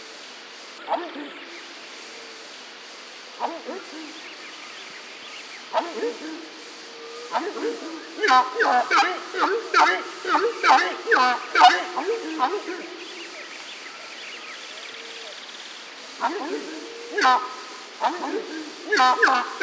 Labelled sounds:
Horned Screamer (Anhima cornuta)
- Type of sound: call, duet
- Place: Rio Araguaia, Santana do Araguaia, Pará, Brazil
- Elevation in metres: 170
- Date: 1999-09-17 6:15